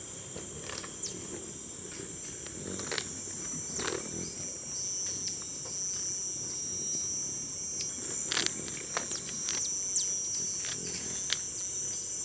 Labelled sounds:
White-necked Jacobin (Florisuga mellivora)
- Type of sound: flight call
- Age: adult
- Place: Cordillera Escalera, Koepcke's Hermit feeding station, San Martin, Peru
- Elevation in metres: 750
- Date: 2022-11-07 14:00